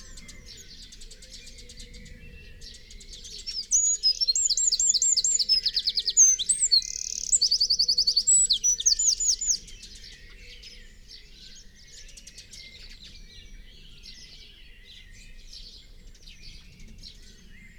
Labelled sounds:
Eurasian Wren (Troglodytes troglodytes)
- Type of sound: song